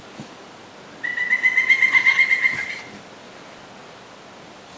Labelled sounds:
Pileated Woodpecker (Dryocopus pileatus)
- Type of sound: call
- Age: adult
- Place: Troy, Lincoln County, Montana, United States
- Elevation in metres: 650
- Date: 2020-08-28 18:30
- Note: Bird unseen in mixed evergreen/deciduous forest close to stream